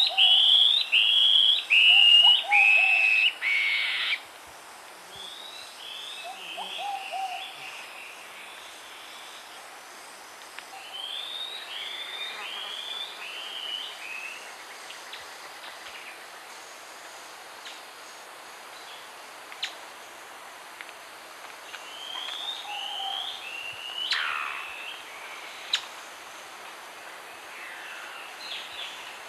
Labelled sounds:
White-throated Antbird (Oneillornis salvini)